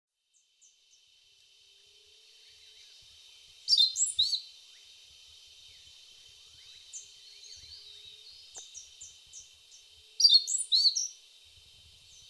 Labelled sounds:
Orange-billed Nightingale-Thrush (Catharus aurantiirostris)
- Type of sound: call
- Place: Morazan, El Salvador
- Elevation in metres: 1400
- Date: 2014-01-14 08:00